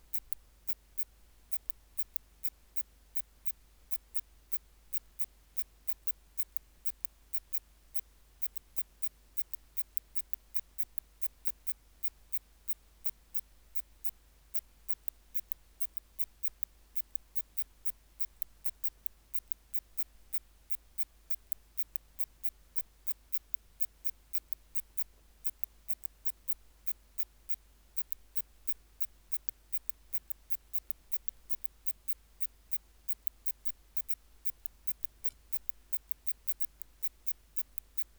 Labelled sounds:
Sickle-bearing Bush-cricket (Phaneroptera falcata)